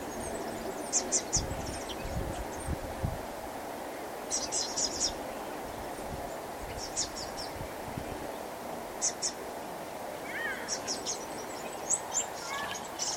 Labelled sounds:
Southern Double-collared Sunbird (Cinnyris chalybeus)
- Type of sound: song
- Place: Cape Town, Cape Town, Western Cape, South Africa
- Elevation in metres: 140
- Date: 2017-07-29 16:00